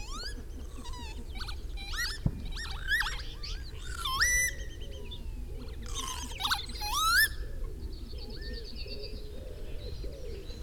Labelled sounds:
Northern Lapwing (Vanellus vanellus)